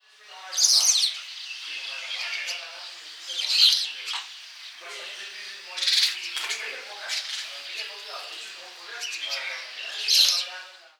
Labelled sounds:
Mascarene Martin (Phedina borbonica)
- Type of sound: call
- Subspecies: borbonica
- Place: Black River Gorges National Park, Rivière Noire District, Mauritius
- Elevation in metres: 100
- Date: 2017-10-02 07:35
- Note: Same bird as XC463031. High-pass filtered (1500Hz, 12dB)